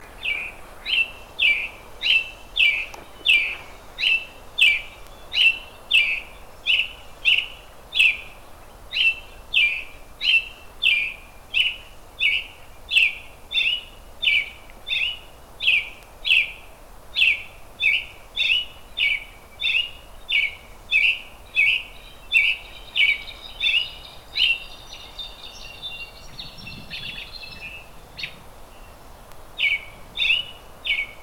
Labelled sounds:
American Robin (Turdus migratorius)
- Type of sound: song
- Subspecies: propinquus
- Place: Cerro San Felipe (La Cumbre), Oaxaca, Mexico
- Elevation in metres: 2600
- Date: 2001-03-21 06:00
- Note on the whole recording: ID certainty 90%. (Archiv. tape 125 side A track 23 seq. A)